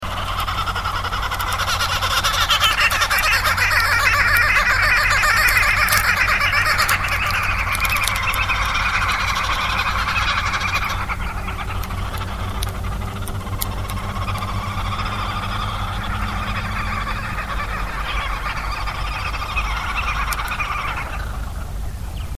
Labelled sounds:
Violet Wood Hoopoe (Phoeniculus damarensis)
- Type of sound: group duetting
- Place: Halali, Etosha, Namibia
- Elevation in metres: 700